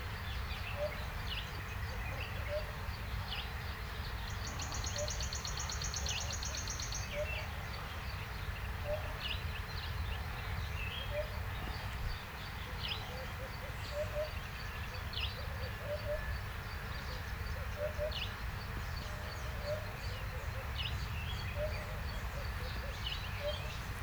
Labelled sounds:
African Hoopoe (Upupa africana)
- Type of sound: call